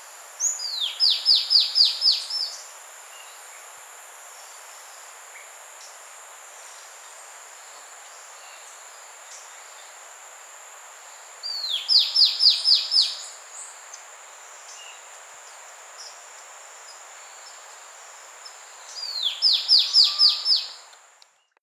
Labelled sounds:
Russet Antshrike (Thamnistes anabatinus)
- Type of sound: song